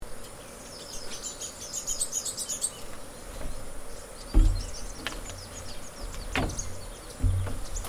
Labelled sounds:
Olive-bellied Sunbird (Cinnyris chloropygius)
- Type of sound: song
- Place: Lobeke National Park, Petite savanna, Cameroon
- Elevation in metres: 420
- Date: 2019-03-13 11:30
- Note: Probably same pair (XC485365) that I recorded exactly in the same location one hour before. Same habitat conditions , recordin from the platform